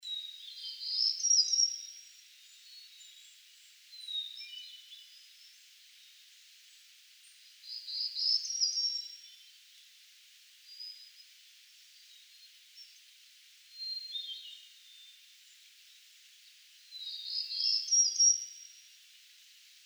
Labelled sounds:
Townsend's Warbler (Setophaga townsendi)
- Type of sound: song
- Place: Fish Creek, near Hyder, Alaska, United States
- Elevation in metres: 40
- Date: 2014-06-23 12:50
- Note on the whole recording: Individual No 1 recorded here